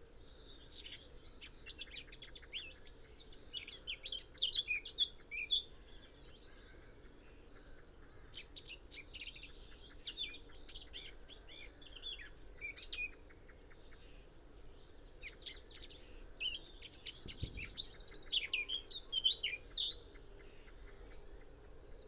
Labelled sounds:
Eurasian Blackcap (Sylvia atricapilla)